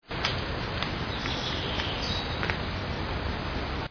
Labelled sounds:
House Wren (Troglodytes aedon)
- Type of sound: song
- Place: Monumento Natural Cerro Maria Lionza, Yaracuy, Venezuela
- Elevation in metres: 300
- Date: 2018-12-06 06:12